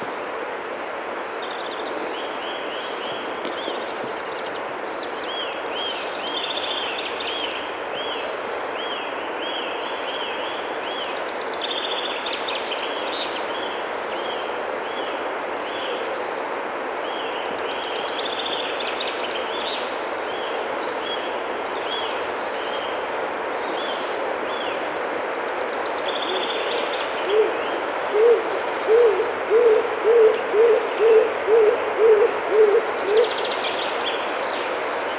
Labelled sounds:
Stock Dove (Columba oenas)
- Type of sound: song